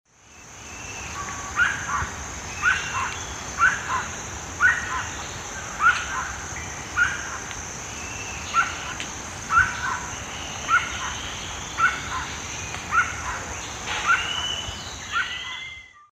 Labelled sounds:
Black-bellied Cuckoo (Piaya melanogaster)
- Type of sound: song
- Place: Morona-Santiago: Taisha, Ecuador
- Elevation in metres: 450